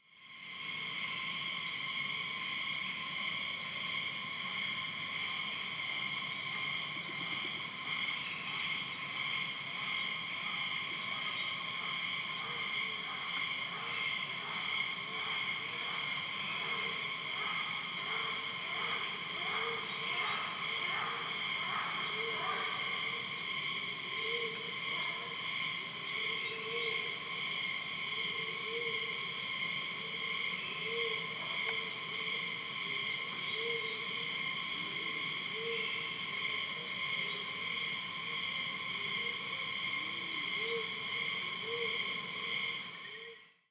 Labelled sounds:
Yellow-sided Flowerpecker (Dicaeum aureolimbatum)
- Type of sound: call
- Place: Sulawesi: Tangkoko lowlands, Indonesia
- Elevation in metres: 30
- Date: 2018-05-03 10:00